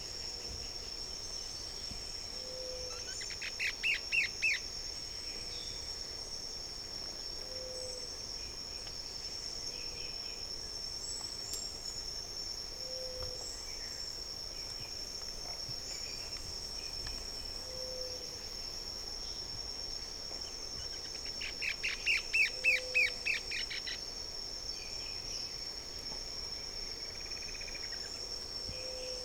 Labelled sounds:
Silvery-flanked Antwren (Myrmotherula luctuosa)
- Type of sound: song
- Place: Lagoa dos Gatos, Pernambuco, Brazil
- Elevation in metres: 550
- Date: 2023-11-17 05:08